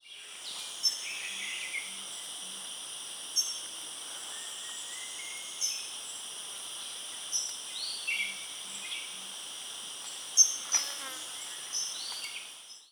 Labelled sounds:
Andaman Bulbul (Brachypodius fuscoflavescens)
- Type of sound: call
- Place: Manipur Parvat National Park (aka Mt Harriet) - along road to summit, India
- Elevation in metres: 340
- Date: 2022-12-13 08:00